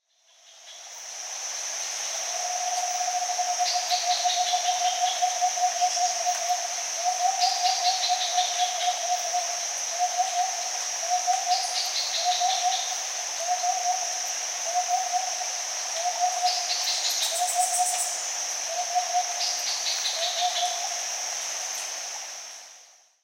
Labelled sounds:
Brown-throated Barbet (Psilopogon corvinus)
- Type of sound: song
- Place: Gunung Halimun NP, West Java, Indonesia
- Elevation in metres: 1300
- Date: 2015-02-21 08:00